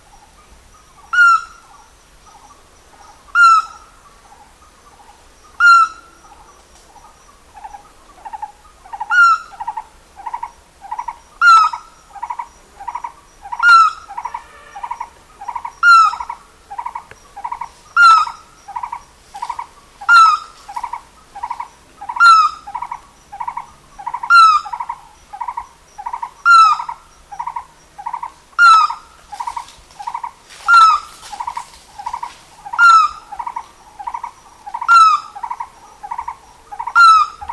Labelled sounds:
Red-vented Barbet (Psilopogon lagrandieri)
- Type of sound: song